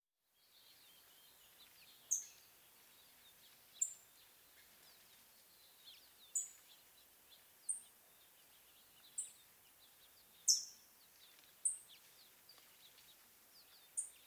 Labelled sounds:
California Towhee (Melozone crissalis)
- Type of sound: call
- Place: Sloane Canyon Rd, San Diego County, California, United States
- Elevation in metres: 160
- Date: 2023-08-04 08:22